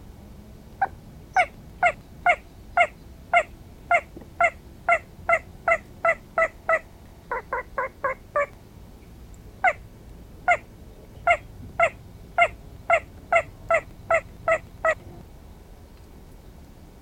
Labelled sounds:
Little Crake (Zapornia parva)
- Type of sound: song